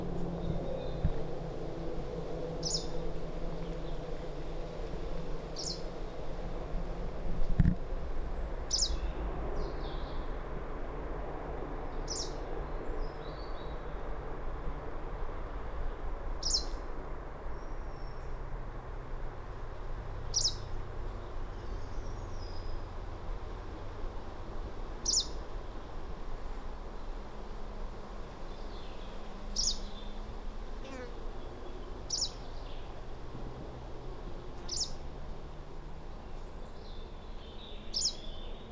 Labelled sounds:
Greenish Warbler (Phylloscopus trochiloides)
- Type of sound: call
- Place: Arrondissement de Verviers (near Waimes), Liege, Wallonia, Belgium
- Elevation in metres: 700
- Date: 2023-06-10 19:00